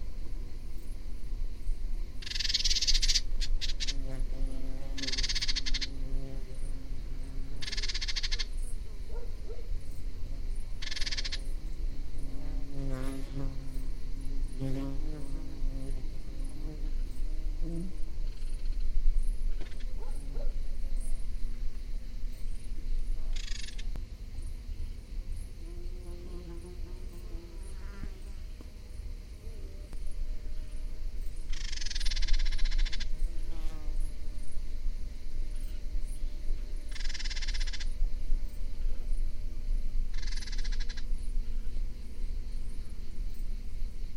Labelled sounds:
Melodious Warbler (Hippolais polyglotta)
- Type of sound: alarm call